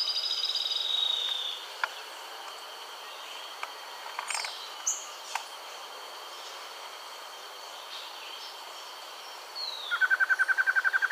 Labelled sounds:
Southern Beardless Tyrannulet (Camptostoma obsoletum)
- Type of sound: song